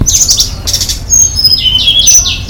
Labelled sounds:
Hainan Blue Flycatcher (Cyornis hainanus)
- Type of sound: song
- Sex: male
- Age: adult
- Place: Hong Kong, China
- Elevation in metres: 200
- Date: 2022-04-30 10:30